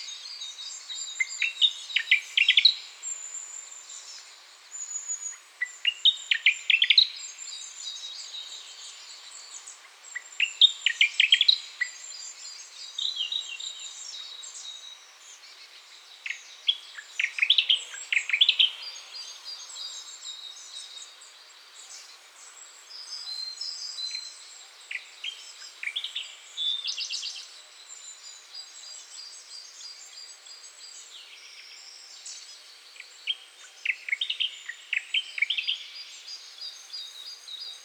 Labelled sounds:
Gray's Grasshopper Warbler (Helopsaltes fasciolatus)
- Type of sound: song